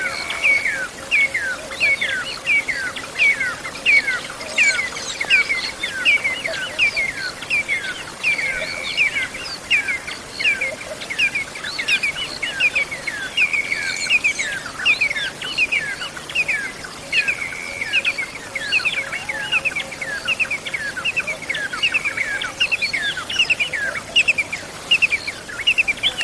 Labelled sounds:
Red-and-yellow Barbet (Trachyphonus erythrocephalus)
- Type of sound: call
- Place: Robert's Camp, Lake Baringo, Kenya
- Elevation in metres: 970
- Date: 2010-09-10 05:49
- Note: bird not seen calling but Crested Francolin common at camp